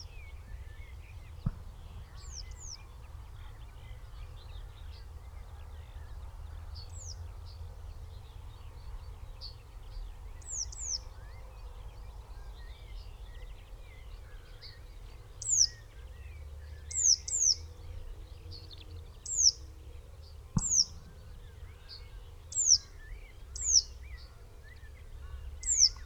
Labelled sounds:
Western Yellow Wagtail (Motacilla flava)